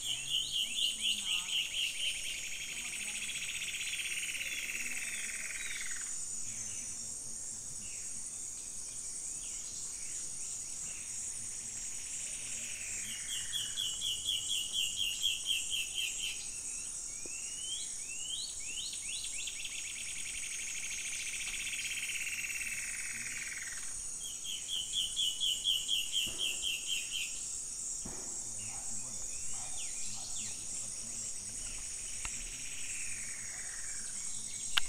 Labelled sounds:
Black-faced Antbird (Myrmoborus myotherinus)
- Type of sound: song